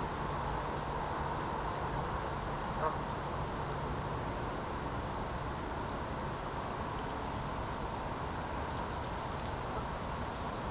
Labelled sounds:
Canada Goose (Branta canadensis)